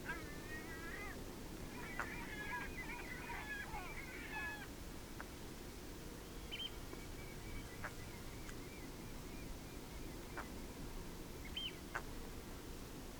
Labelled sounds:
Willow Ptarmigan (Lagopus lagopus)